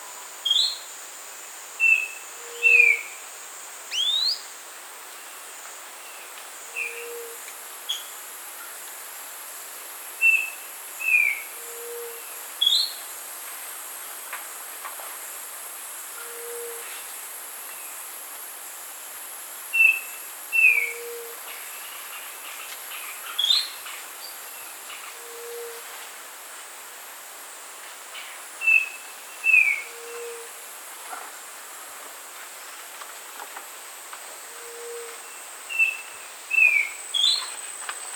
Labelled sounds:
Pallid Dove (Leptotila pallida)
- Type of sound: song
- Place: Playa de Oro, Esmeraldas Province, Ecuador
- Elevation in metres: 160
- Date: 2012-03-23 12:58